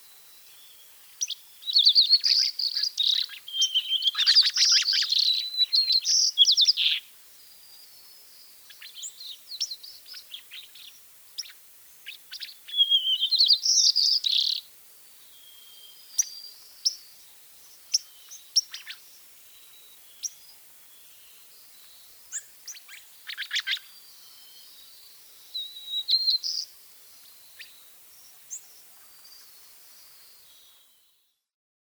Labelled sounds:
White-crowned Sparrow (Zonotrichia leucophrys)